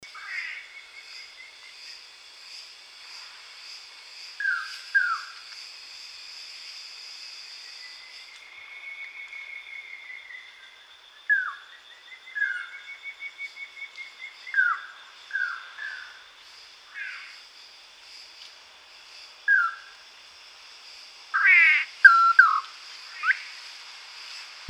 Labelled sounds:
Lance-tailed Manakin (Chiroxiphia lanceolata)
- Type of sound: call
- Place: Tayrona NP, midway eastern access road, Santa Marta, Magdalena, Colombia
- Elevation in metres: 30
- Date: 2019-06-03 17:13